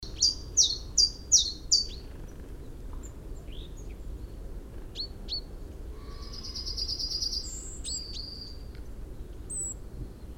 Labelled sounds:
Common Chiffchaff (Phylloscopus collybita)
- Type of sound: song
- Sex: male
- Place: Ryedale District (near West Heslerton), North Yorkshire, England, United Kingdom
- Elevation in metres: 160
- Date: 2012-04-07 07:20
- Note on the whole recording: Common chiffchaff soundscape ... parabolic